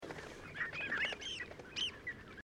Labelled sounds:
Dunlin (Calidris alpina)
- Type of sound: call
- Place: Great Britain (near Kilnsea), East Riding of Yorkshire, England, United Kingdom
- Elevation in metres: 0
- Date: 2019-09-29 09:00